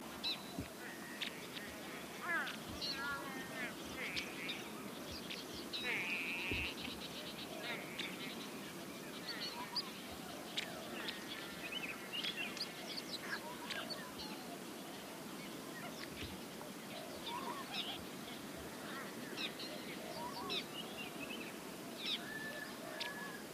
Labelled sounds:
Red-capped Plover (Charadrius ruficapillus)
- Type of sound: call
- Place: Lake Tasitolu, East Timor
- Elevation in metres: 4
- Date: 2006-06-26 08:00